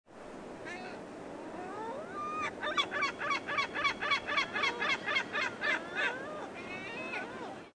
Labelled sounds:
Yellow-legged Gull (Larus michahellis)
- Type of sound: song
- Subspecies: atlantis
- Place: Montaña Clara, Lanzarote, Las Palmas, Canary Islands, Spain
- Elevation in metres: 200
- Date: 2020-02-26 06:00